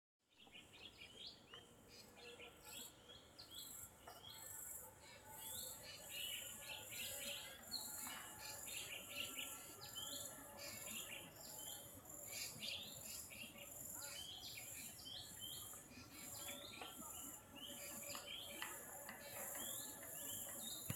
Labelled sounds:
Ashy Drongo (Dicrurus leucophaeus)
- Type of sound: call
- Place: Nanjing, Jiangsu, China
- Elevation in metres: 90
- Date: 2023-06-14 18:56